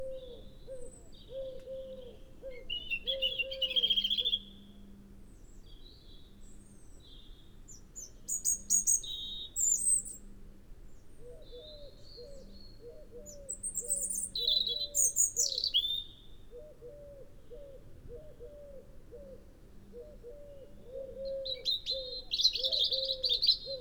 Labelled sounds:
European Robin (Erithacus rubecula)
- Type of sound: song
- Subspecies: melophilus
- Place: Ryedale District (near Helperthorpe), North Yorkshire, England, United Kingdom
- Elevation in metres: 80
- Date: 2021-01-30 08:25